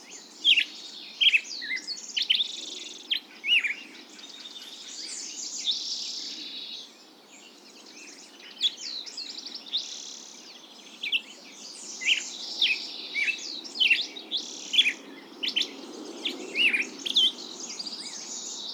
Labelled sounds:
Black-headed Grosbeak (Pheucticus melanocephalus)
- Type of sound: song